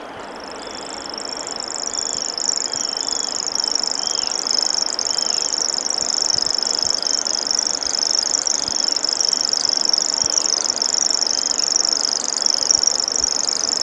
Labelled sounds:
Common Grasshopper Warbler (Locustella naevia)
- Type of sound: song
- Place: Lågskär, Lemland, Finland
- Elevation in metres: 1
- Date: 2016-05-16 07:00